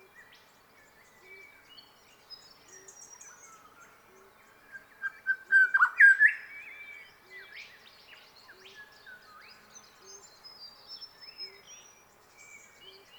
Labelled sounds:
Grey Shrikethrush (Colluricincla harmonica)
- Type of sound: call